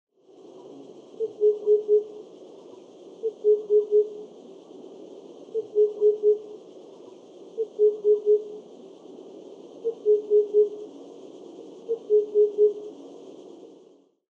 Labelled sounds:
Himalayan Cuckoo (Cuculus saturatus)
- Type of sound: song
- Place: Eagle Nest, Bompu camp area, Arrunachal Pradesh, India
- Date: 2018-04-03 08:00